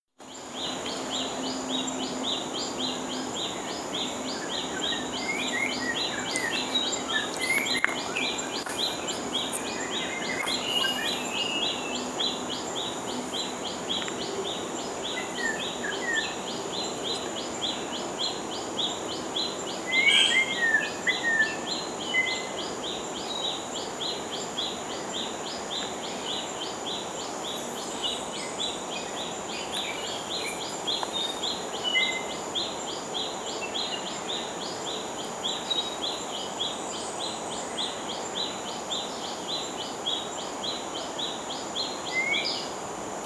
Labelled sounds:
Little Spiderhunter (Arachnothera longirostra)
- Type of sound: call
- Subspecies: longirostra
- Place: Singapore
- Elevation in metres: 60
- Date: 2018-02-10 08:42
- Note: Noise reduction carried out